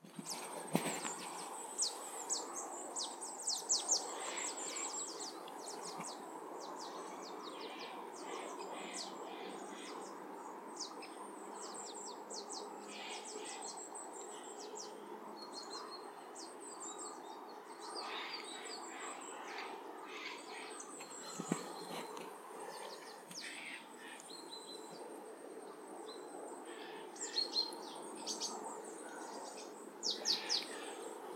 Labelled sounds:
Marsh Tit (Poecile palustris)
- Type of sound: call
- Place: Bobingen / Schwettinger -in Bayern, Germany
- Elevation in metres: 516
- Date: 2018-10-02